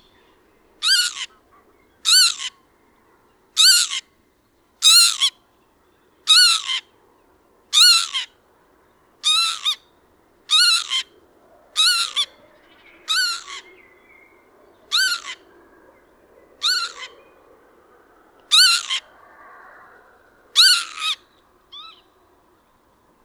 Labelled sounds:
Northern Lapwing (Vanellus vanellus)
- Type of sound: alarm call, flight call
- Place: Hjälstaviken, Husby-Sjutolft, Uppland, Sweden
- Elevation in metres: 0
- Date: 2023-06-05 21:35
- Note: Flying around me very irritated because I was too close for comfort